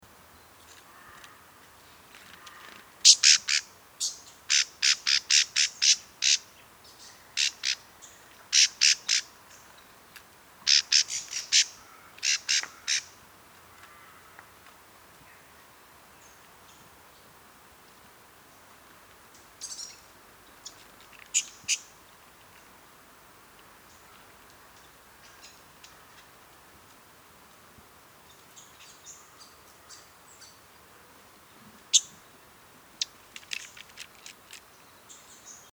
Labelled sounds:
Brown Thornbill (Acanthiza pusilla)
- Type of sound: call
- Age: adult
- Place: Sheffield, Kentish Council, Tasmania, Australia
- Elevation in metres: 260
- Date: 2020-05-31 09:30
- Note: Foraging bird